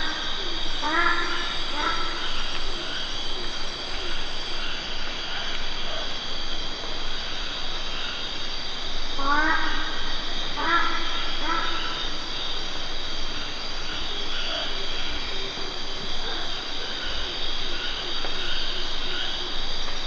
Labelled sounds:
Collared Brushturkey (Talegalla jobiensis)
- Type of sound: song